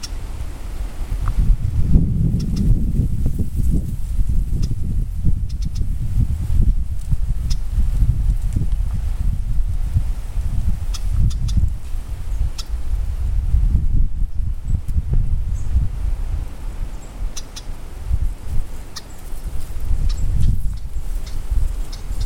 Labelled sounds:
Ruaha Chat (Myrmecocichla collaris)
- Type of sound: call
- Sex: female
- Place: Manyoni, Singida, Tanzania
- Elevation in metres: 1400
- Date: 2014-07-29 16:50
- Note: Response to pishing